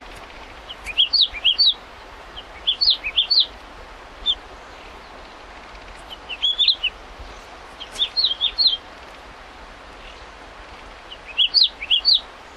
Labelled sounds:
Bianchi's Warbler (Phylloscopus valentini)
- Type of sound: song
- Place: Wawu Shan (summit), Sichuan, China
- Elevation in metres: 2800
- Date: 2011-06-06